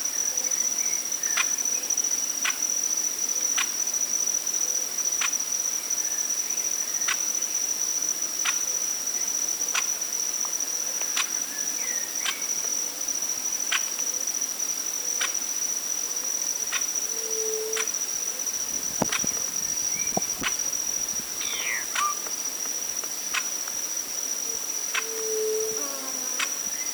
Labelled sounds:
Crested Oropendola (Psarocolius decumanus)